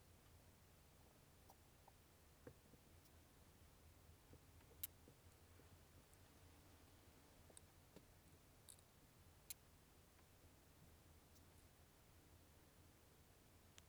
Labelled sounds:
Speckled Bush-cricket (Leptophyes punctatissima)
- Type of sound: calling song